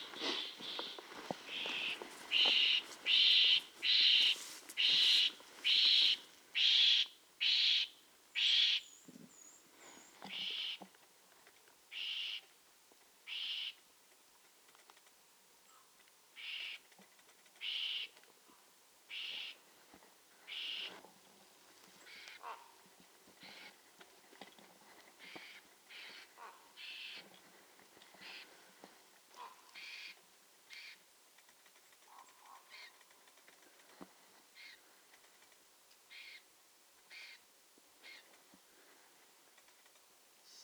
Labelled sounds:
Corsican Nuthatch (Sitta whiteheadi)